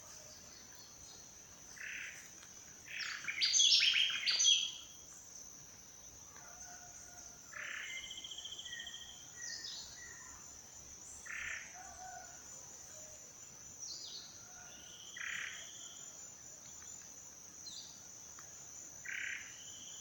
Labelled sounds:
Bay Wren (Cantorchilus nigricapillus)
- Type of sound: song
- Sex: female, male
- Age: adult
- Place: El Valle de Antón, Coclé Province, Panama
- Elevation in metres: 600
- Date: 2021-09-06 10:32
- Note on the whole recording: Two pairs of Bay Wrens singing within 25 m of one another